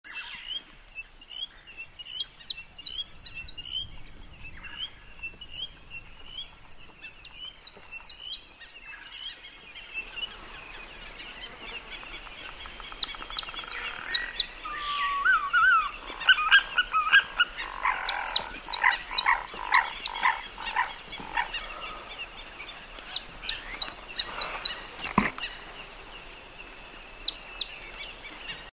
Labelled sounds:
Green-throated Sunbird (Chalcomitra rubescens)
- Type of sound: song
- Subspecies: rubescens
- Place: Lake Mburo National Park, Uganda
- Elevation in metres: 1255
- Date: 2015-09-10 18:03